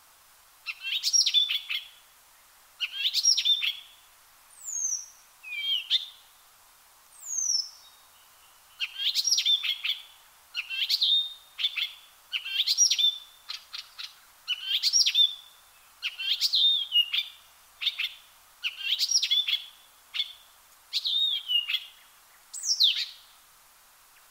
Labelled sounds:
Blyth's Reed Warbler (Acrocephalus dumetorum)